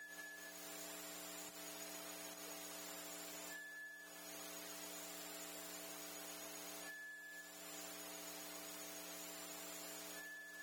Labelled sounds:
Cinereous Tinamou (Crypturellus cinereus)
- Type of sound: song